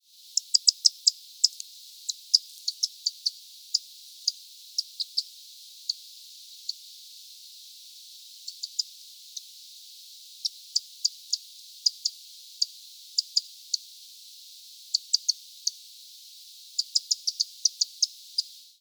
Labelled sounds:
Crag Chilia (Ochetorhynchus melanurus)
- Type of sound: call
- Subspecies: melanurus
- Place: Quebrada Perro Muerto, Santiago, Región Metropolitana, Chile
- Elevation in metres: 1700
- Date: 2017-07-30 10:00
- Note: Firstly the bird was listened inside a patch of bushes. When I got closer, the bird came to me without any fear. It was singing this low chatters sounds meanwhile it was jumping in the branches of the bushes